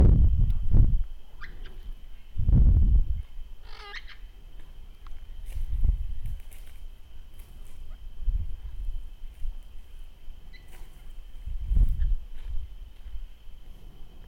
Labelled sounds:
Red-lored Amazon (Amazona autumnalis)
- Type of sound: call
- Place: Provincia de Guanacaste, Costa Rica
- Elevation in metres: 550
- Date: 2017-02-19 17:45